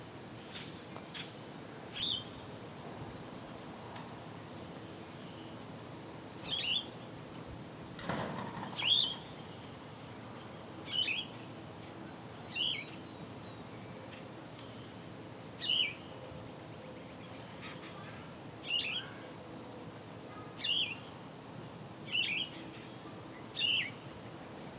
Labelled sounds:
Yellow-throated Vireo (Vireo flavifrons)
- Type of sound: song
- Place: Willow Island, Cameron Parish, Louisiana, United States
- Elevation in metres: 0
- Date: 2017-05-05 10:00